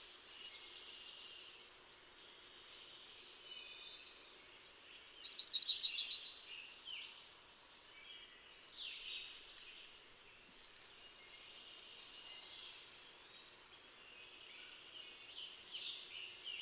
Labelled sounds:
Black-throated Blue Warbler (Setophaga caerulescens)
- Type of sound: song